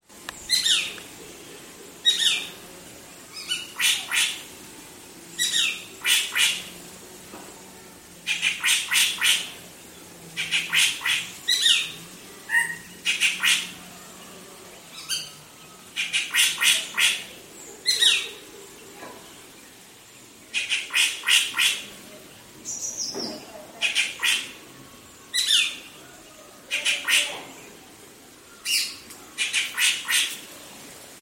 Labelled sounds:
Greater Racket-tailed Drongo (Dicrurus paradiseus)
- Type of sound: call, mimicking call
- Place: Mallapuzhassery, Pathanamthitta, Kerala, India
- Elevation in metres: 10
- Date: 2017-12-18 14:00